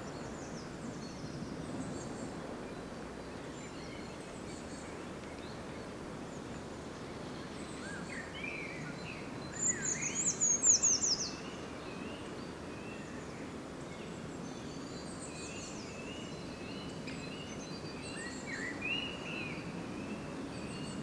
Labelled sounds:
Eurasian Treecreeper (Certhia familiaris)
- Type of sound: song